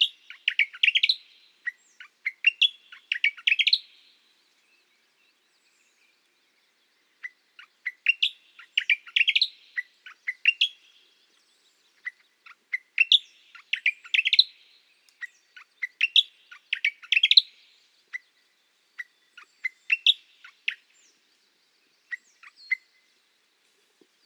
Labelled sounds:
Gray's Grasshopper Warbler (Helopsaltes fasciolatus)
- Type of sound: song